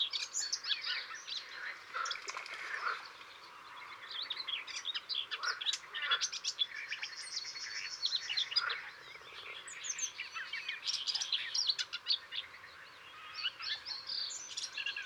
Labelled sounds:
Common Whitethroat (Curruca communis)
- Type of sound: song